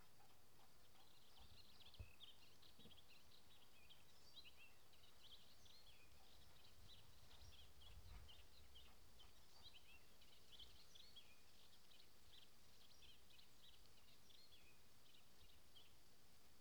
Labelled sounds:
Melodious Warbler (Hippolais polyglotta)
- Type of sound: song
- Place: Verrone, Biella, Piedmont, Italy
- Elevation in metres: 260
- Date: 2014-05-16 07:30